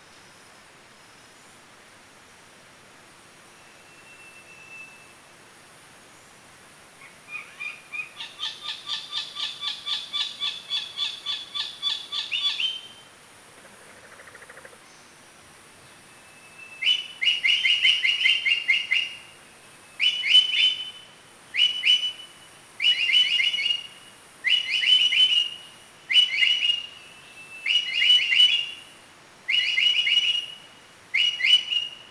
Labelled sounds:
Yellow-bibbed Lory (Lorius chlorocercus)
- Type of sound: call